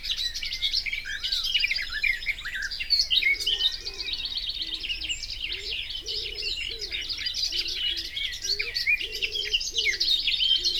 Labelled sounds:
Garden Warbler (Sylvia borin)
- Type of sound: song